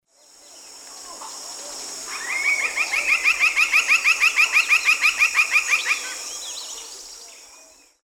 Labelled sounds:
Lineated Woodpecker (Dryocopus lineatus)
- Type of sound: call
- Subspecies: fuscipennis
- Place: Esmeraldas: Majua, Río Cayapas, Ecuador
- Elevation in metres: 50